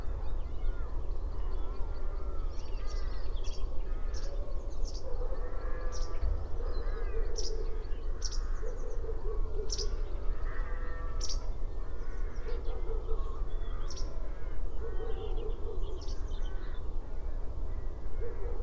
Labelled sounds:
White Wagtail (Motacilla alba)
- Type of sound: call, flight call
- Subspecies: yarrellii
- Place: Tacumshin Lake (East End), County Wexford, Ireland
- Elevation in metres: 10
- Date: 2023-03-05 19:00